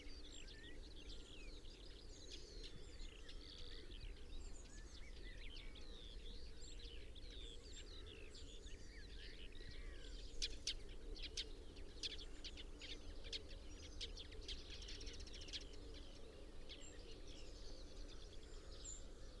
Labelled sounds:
Eurasian Tree Sparrow (Passer montanus)
- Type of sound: call, flight call
- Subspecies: montanus
- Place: Ryedale District (near West Lutton), North Yorkshire, England, United Kingdom
- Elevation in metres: 100
- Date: 2022-06-15 06:17